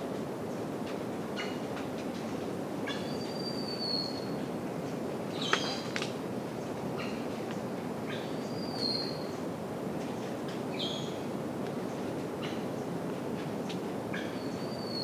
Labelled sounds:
Red-bellied Grackle (Hypopyrrhus pyrohypogaster)